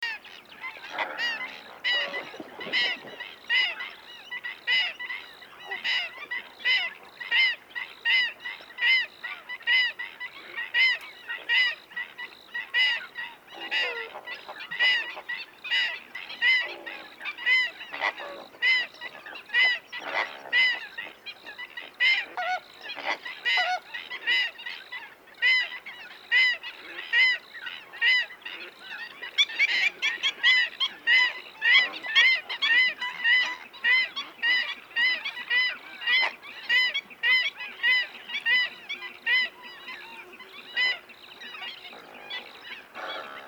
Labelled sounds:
Black-winged Stilt (Himantopus himantopus)
- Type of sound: call
- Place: Saintes-Maries-de-la-Mer, Bouches-du-Rhone, Provence-Alpes-Côte d'Azur, France
- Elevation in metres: 0
- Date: 2011-04-18 10:00